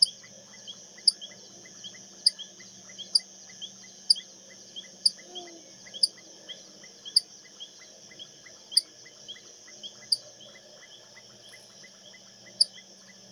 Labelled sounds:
Scissor-tailed Nightjar (Hydropsalis torquata)
- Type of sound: song